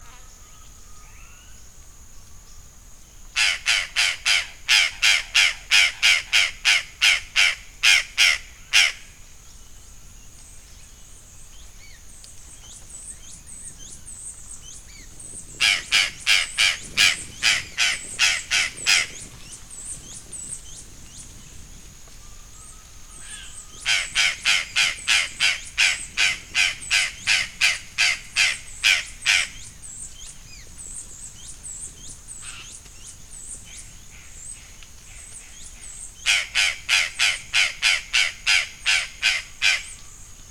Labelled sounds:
Purplish Jay (Cyanocorax cyanomelas)
- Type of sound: call
- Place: Pantanal, Porto Jofre area, Mato Grosso, Brazil
- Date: 2005-07-29 12:00
- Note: ID certainty 100%. (Archiv. tape 377 side B track 16 seq. A)